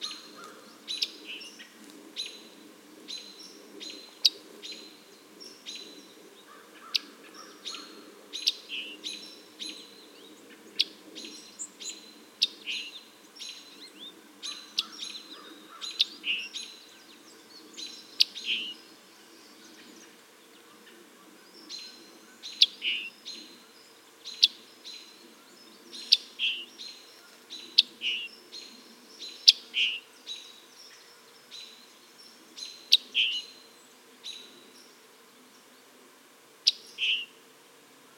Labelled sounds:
Scarlet Tanager (Piranga olivacea)